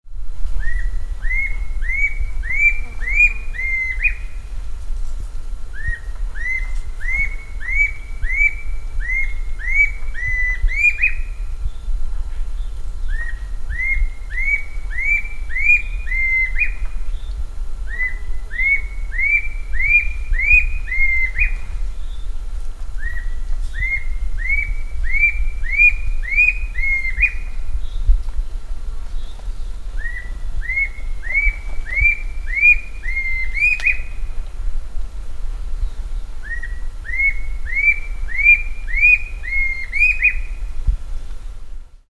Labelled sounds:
Ochraceous Attila (Attila torridus)
- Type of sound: Song
- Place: Los Naranjos, Tumbes, Peru
- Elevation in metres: 800
- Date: 2010-12-11 12:35